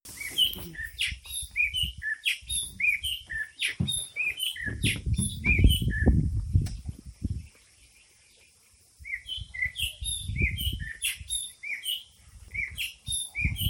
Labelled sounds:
Rufous-necked Laughingthrush (Pterorhinus ruficollis)
- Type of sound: song
- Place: Manas National Park, Baksa, Assam, India
- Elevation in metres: 60
- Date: 2018-05-23 10:55
- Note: Typical behaviour of this laughingthrush, moving in a zig zag pattern upwards to the tip of the branch of medium sized tree, while singing like this